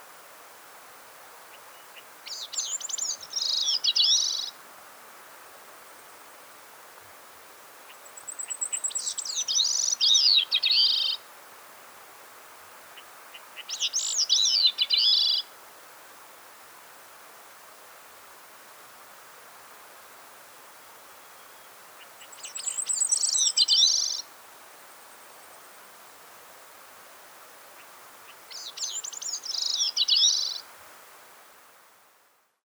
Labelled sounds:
Bicknell's Thrush (Catharus bicknelli)
- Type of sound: song